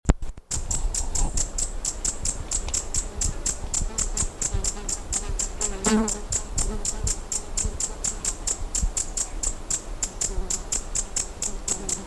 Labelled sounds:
Speckled Hummingbird (Adelomyia melanogenys)
- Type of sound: call
- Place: PNN Alto Guanentá, Reserva Cachalú, Colombia
- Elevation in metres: 1980
- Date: 2001-06-21